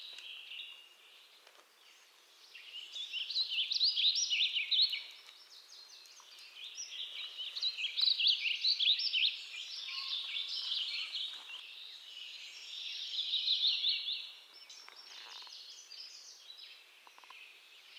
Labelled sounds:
Painted Whitestart (Myioborus pictus)